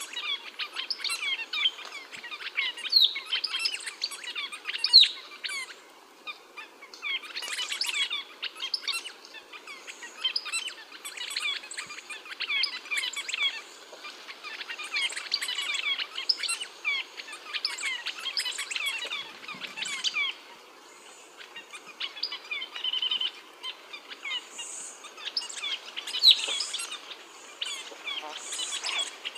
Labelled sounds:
Chestnut-breasted Chlorophonia (Chlorophonia pyrrhophrys)